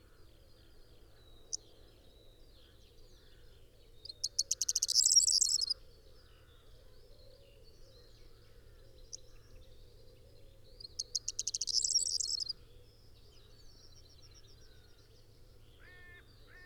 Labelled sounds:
Corn Bunting (Emberiza calandra)